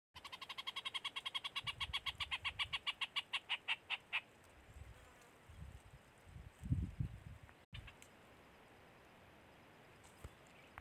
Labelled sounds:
Northern Brownbul (Phyllastrephus strepitans)
- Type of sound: song
- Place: kwakilusu, oloitoktok, Kenya
- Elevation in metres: 1400
- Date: 2020-06-04 09:34
- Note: an individual calling while moving between branches